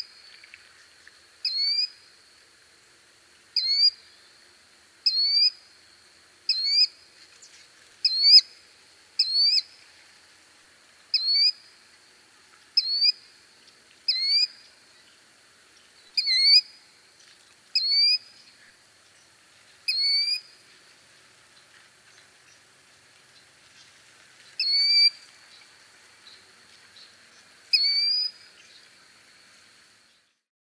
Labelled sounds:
Killdeer (Charadrius vociferus)
- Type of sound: call